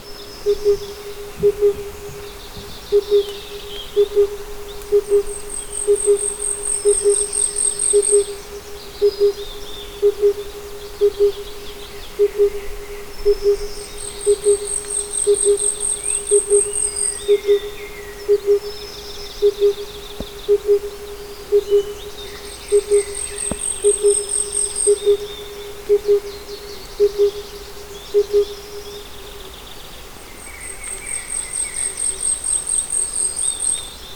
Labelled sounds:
Oriental Cuckoo (Cuculus optatus)
- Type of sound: song
- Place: Staraya Kamenka, Lazovskiy rayon, Primorskiy kray, Russian Federation
- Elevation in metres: 360
- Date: 2012-05-10 09:00